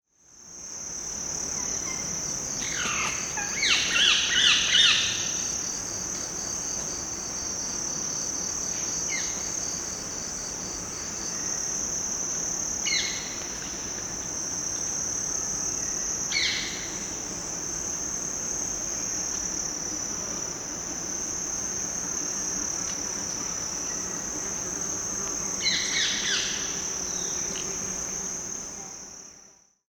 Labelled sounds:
Rose-ringed Parakeet (Psittacula krameri)
- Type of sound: call
- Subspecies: borealis
- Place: Bardiya National Park, Bardiya, Lumbini Province, Nepal
- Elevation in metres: 170
- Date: 2023-02-26 17:00